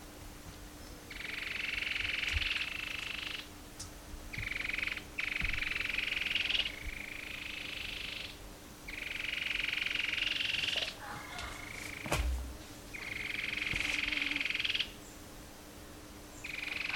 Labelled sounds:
Cherrie's Antwren (Myrmotherula cherriei)